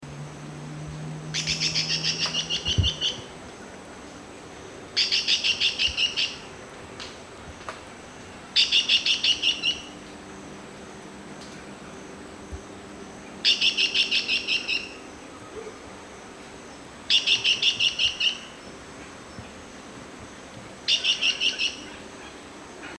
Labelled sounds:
Dwarf Tyrant-Manakin (Tyranneutes stolzmanni)
- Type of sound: alarm call
- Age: adult
- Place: Pimenteiras do Oeste, Rondônia, Brazil
- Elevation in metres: 170
- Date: 2020-11-08 09:00